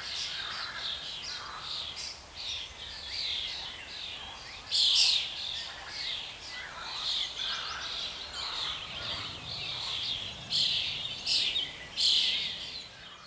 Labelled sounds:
Common Starling (Sturnus vulgaris)